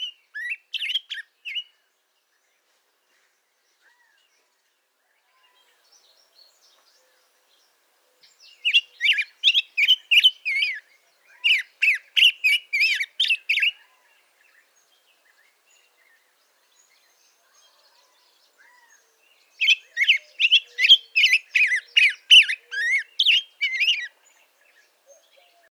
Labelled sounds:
Black-headed Grosbeak (Pheucticus melanocephalus)
- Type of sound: subsong